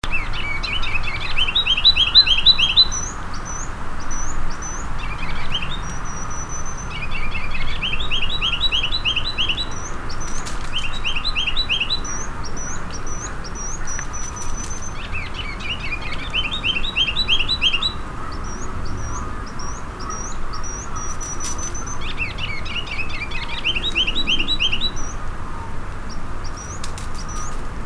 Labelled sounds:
Ruby-crowned Kinglet (Corthylio calendula)
- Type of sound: song
- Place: North Saskatchewan River east bank, Saskatoon, SK, Canada
- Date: 2013-05-08 12:07